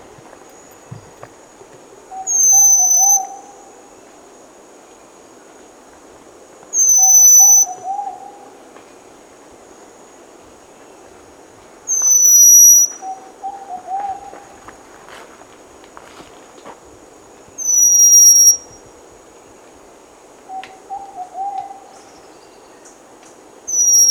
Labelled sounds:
Southern Nightingale-Wren (Microcerculus marginatus)
- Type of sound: call